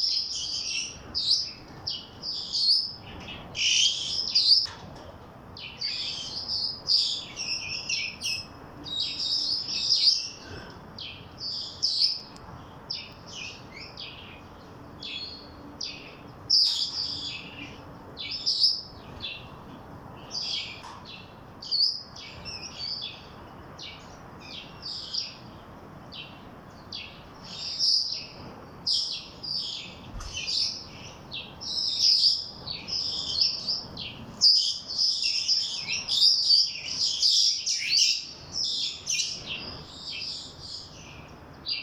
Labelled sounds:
Senegal Parrot (Poicephalus senegalus)